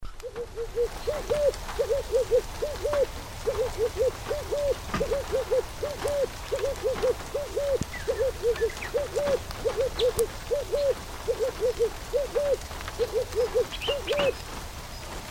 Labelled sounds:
Red-eyed Dove (Streptopelia semitorquata)
- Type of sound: song
- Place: Graaff Reinet, South Africa
- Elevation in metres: 850
- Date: 2014-05-20 16:00